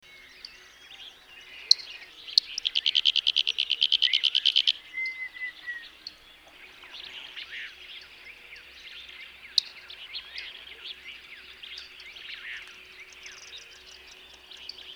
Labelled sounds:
Fork-tailed Flycatcher (Tyrannus savana)
- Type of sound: call
- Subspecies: savana
- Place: Pampa de San Lorenzo, Riberalta, Beni, Bolivia
- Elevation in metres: 160
- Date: 2013-08-30 06:45
- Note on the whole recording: natural vocalizations; calls (at least two different types) from a bird perched mid-way up a large bush in fairly open Cerrado with tall grass